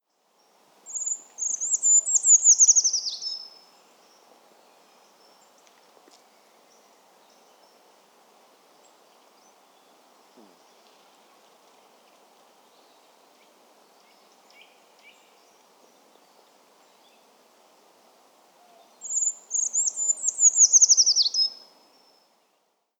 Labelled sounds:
Eurasian Treecreeper (Certhia familiaris)
- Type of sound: song
- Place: Ilhat, Ariège, Occitanie, France
- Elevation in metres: 700
- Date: 2020-02-02 14:00